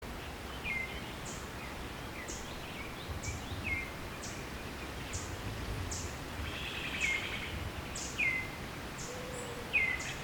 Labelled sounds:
American Redstart (Setophaga ruticilla)
- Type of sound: call
- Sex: male
- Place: Puerto Plata, Dominican Republic
- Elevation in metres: 60
- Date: 2015-01-24 10:30